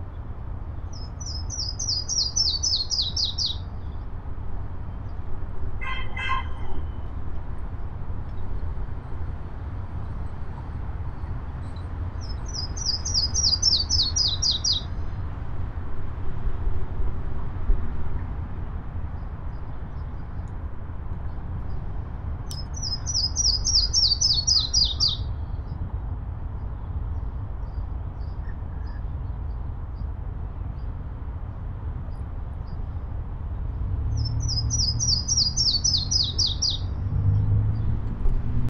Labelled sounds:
Yellow-throated Warbler (Setophaga dominica)
- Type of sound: song